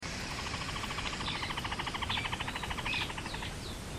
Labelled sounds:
Red-and-white Crake (Laterallus leucopyrrhus)
- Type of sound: scold
- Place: Banhado do Maçarico, Rio Grande, Rio Grande do Sul, Brazil
- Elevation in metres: 10
- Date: 2011-10-16 13:00
- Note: After playback; in sawgrass wetland; bird observed and id confirmed